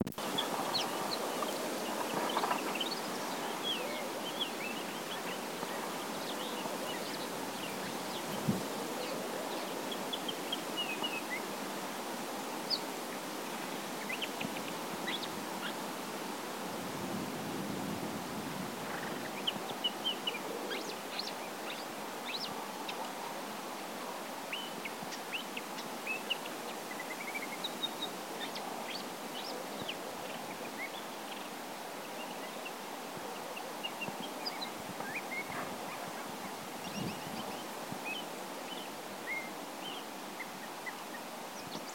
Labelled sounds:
Chestnut-vented Warbler (Curruca subcoerulea)
- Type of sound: song
- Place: Wolmaransstad, Southern DC, North West, South Africa
- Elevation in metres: 1500
- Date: 2018-06-12 10:00
- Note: Removed microphone noise only. Bird calling from thicket